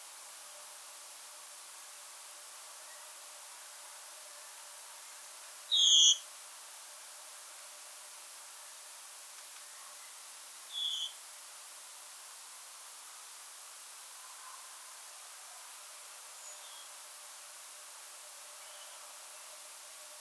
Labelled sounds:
Redwing (Turdus iliacus)
- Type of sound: aberrant, flight call, nocturnal flight call
- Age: adult
- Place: Ida Gerhard, Netherlands
- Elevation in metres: 10
- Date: 2020-11-24 02:00
- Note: Very low frequency call!